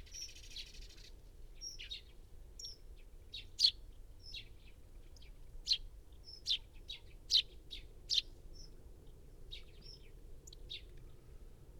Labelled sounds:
Eurasian Tree Sparrow (Passer montanus)
- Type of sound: call